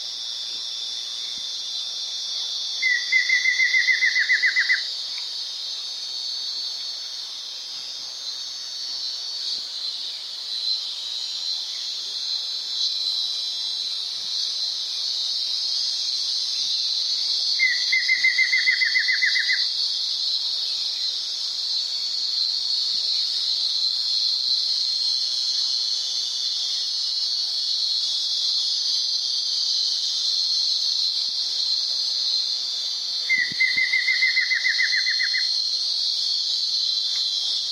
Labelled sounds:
Mayan Antthrush (Formicarius moniliger)
- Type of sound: song
- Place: PANACAM, Lodge, Honduras
- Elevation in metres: 800
- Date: 2015-04-23 07:30